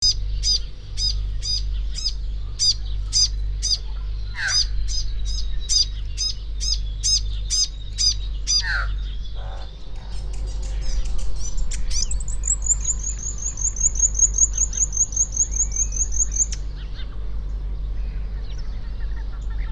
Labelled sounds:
New Zealand Fantail (Rhipidura fuliginosa)
- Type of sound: call
- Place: Kinleith, South Waikato District, Waikato, New Zealand
- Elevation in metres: 220
- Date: 2013-10-06 09:00